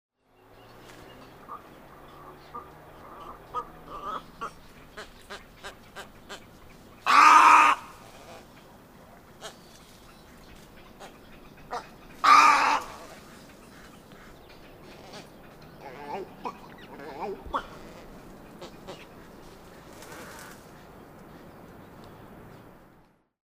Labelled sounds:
Snowy Egret (Egretta thula)
- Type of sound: call, flight call
- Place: Imperial Beach Sports Park, San Diego County, California, United States
- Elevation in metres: 10
- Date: 2019-06-16 06:11
- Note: an adult in flight towards colony at begging of recording and then it calls from colony